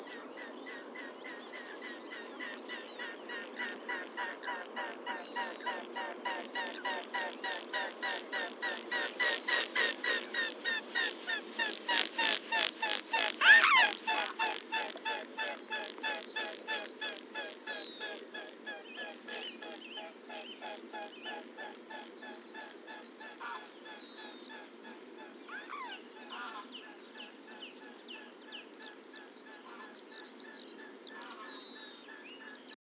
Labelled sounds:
Mute Swan (Cygnus olor)
- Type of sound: call
- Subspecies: olor
- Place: Kiesgruben Wallendorf, Sachsen-Anhalt, Germany
- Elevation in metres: 100
- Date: 2009-04-13